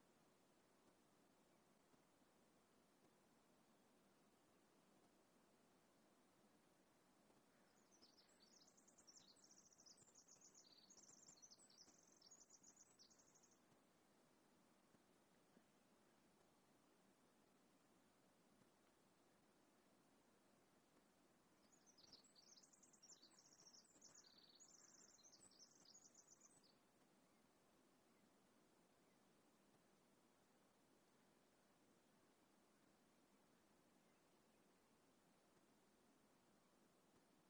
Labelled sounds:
Pacific Wren (Troglodytes pacificus)
- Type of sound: song